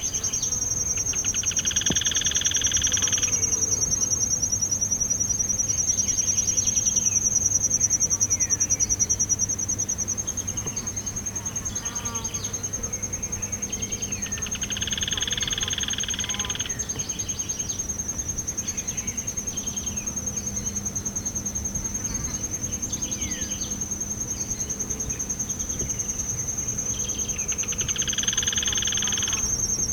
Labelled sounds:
Yellow-chinned Spinetail (Certhiaxis cinnamomeus)
- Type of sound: song